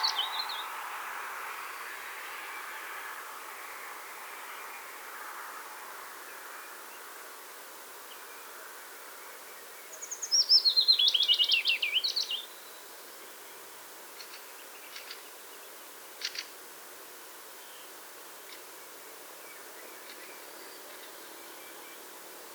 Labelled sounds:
Willow Warbler (Phylloscopus trochilus)
- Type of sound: song